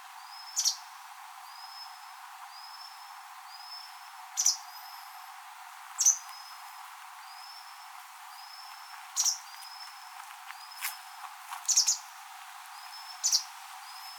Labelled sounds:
White Wagtail (Motacilla alba)
- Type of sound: call